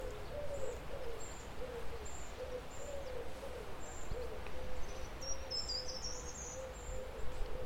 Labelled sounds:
Short-toed Treecreeper (Certhia brachydactyla)
- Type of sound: call, song
- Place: Baix Camp (near Cambrils), Tarragona, Catalunya, Spain
- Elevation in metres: 0
- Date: 2020-06-08 09:00